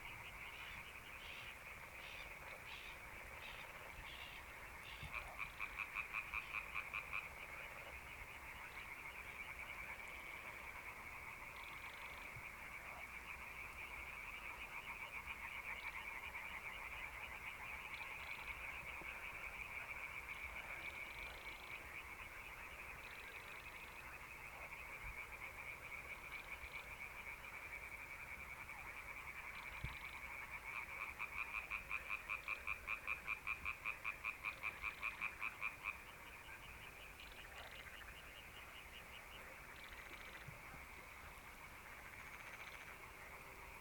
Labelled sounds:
Baillon's Crake (Zapornia pusilla)
- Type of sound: song